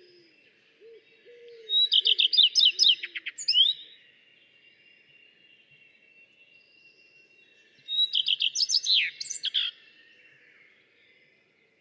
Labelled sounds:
Common Redstart (Phoenicurus phoenicurus)
- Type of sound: song